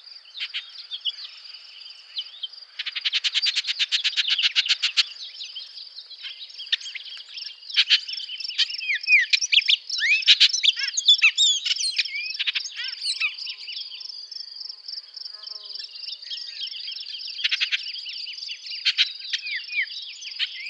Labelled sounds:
Bullock's Oriole (Icterus bullockii)